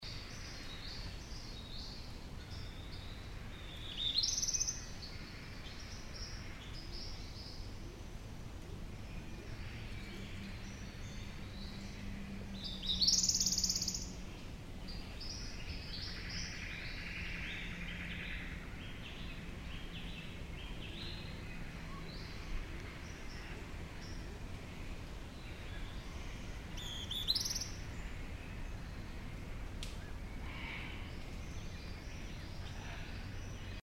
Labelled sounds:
Brown Gerygone (Gerygone mouki)
- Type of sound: song
- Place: Wongabel, Tablelands Regional, Queensland, Australia
- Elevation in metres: 800
- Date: 2010-10-06 10:00